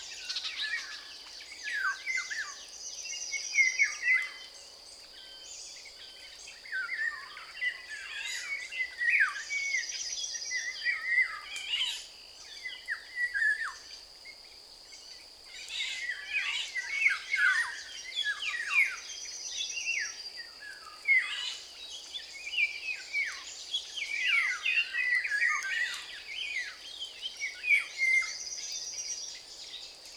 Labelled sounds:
Eurasian Golden Oriole (Oriolus oriolus)